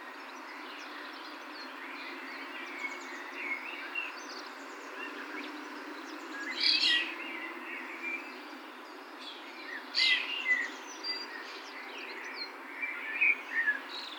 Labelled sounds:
Common Blackbird (Turdus merula)